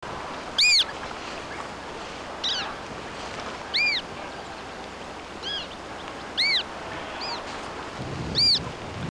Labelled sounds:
Slender-billed Miner (Geositta tenuirostris)
- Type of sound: call
- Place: Tambomachay - near Cusco city, Peru
- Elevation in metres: 3725
- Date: 2008-02-19 10:00
- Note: Trio calling